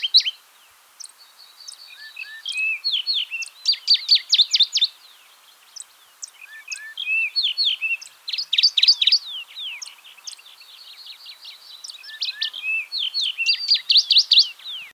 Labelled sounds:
Dusky Warbler (Phylloscopus fuscatus)
- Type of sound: song